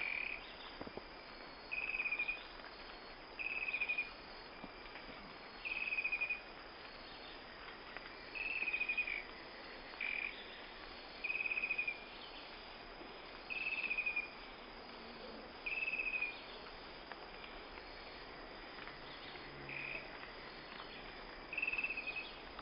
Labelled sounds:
White-bellied Pygmy Tyrant (Myiornis albiventris)
- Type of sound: dawn song